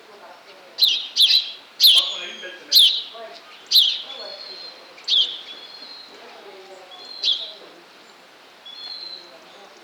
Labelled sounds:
House Sparrow (Passer domesticus)
- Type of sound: call
- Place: Île-de-Sein, Finistère, Bretagne, France
- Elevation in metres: 0
- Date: 2021-09-26 08:30